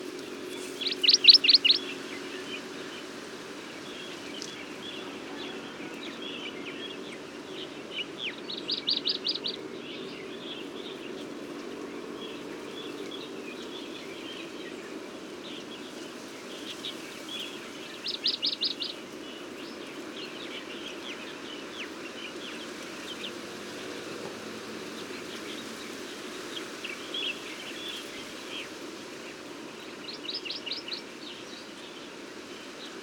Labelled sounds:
Dusky Warbler (Phylloscopus fuscatus)
- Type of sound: song
- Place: Dongyin Vegetation Garden, Taiwan
- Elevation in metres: 20
- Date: 2021-04-19 07:00